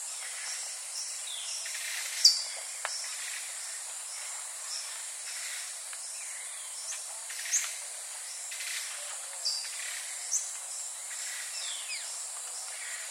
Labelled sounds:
Brown Nunlet (Nonnula brunnea)
- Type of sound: song